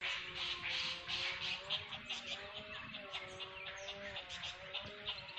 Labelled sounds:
Lilac-breasted Roller (Coracias caudatus)
- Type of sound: call
- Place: Mandegee farm, oloitoktok, Kenya
- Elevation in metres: 1500
- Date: 2020-08-12 8:59
- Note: birds chasing each other